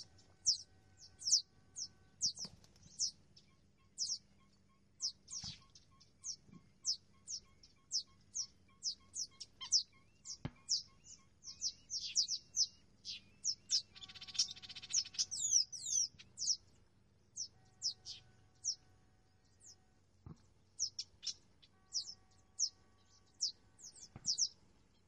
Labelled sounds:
Black-headed Weaver (Ploceus melanocephalus)